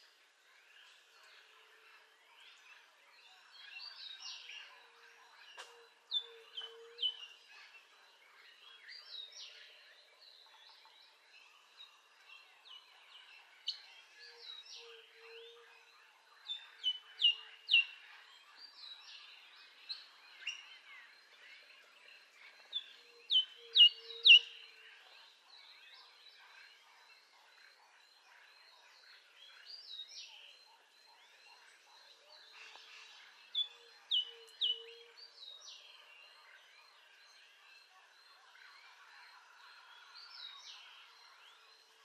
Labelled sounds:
Streak-backed Oriole (Icterus pustulatus)